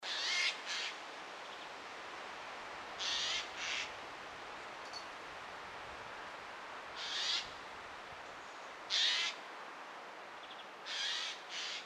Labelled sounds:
Eurasian Jay (Garrulus glandarius)
- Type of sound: call
- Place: Krk Otok, Batomalj and environment, Croatia
- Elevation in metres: 30
- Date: 2022-09-25 08:38